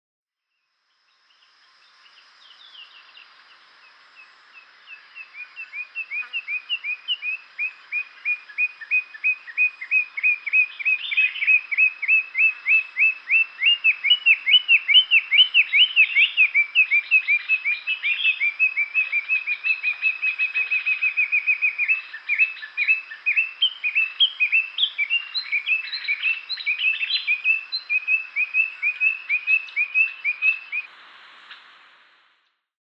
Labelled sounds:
Miombo Scrub Robin (Cercotrichas barbata)
- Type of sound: song
- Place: Kalwelwa area, Mwinilunga, North-Western province, Zambia
- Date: 2019-09-20 11:30